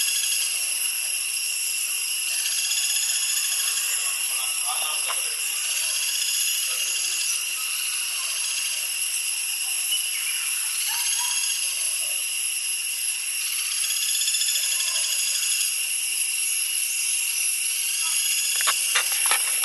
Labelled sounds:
Greater Flameback (Chrysocolaptes guttacristatus)
- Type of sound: call, song
- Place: Coimbatore, Tamil Nadu, India
- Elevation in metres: 750
- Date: 2019-07-27 17:00
- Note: Two birds were seen flying from tree to tree calling in an apparent act of courtship. Recorded as a video (.mts file) using Sony Cybershot Hx400 and converted to .mp3 using anyvideoconverter